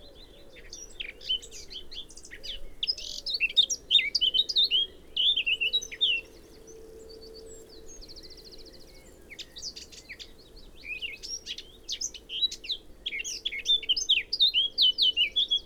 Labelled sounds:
Eurasian Blackcap (Sylvia atricapilla)
- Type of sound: song